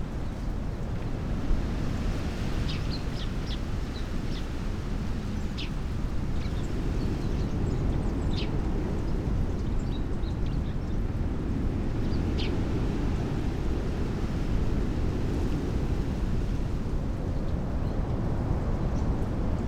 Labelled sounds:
Eurasian Tree Sparrow (Passer montanus)